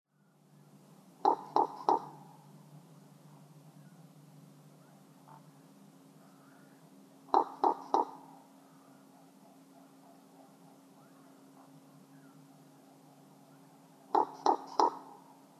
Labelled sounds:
Northern Raven (Corvus corax)
- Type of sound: call
- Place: Saunja, Noarootsi Parish, Lääne maakond, Estonia
- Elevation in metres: 0
- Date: 2017-03-10 13:59
- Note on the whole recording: In nesting area. Recorded from webcam White-tailed eagle (Merikotkas) Saunja bay, Lääne County, Estonia